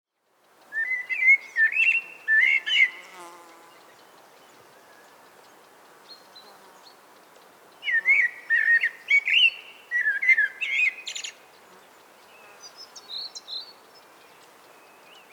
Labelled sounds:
Common Blackbird (Turdus merula)
- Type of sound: song
- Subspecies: aterrimus
- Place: Tovidarreh, Mazandaran Province, Iran
- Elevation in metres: 1400
- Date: 2022-04-20 11:00
- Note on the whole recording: Same bird as XC741941. High-pass filtered. sd702 + me66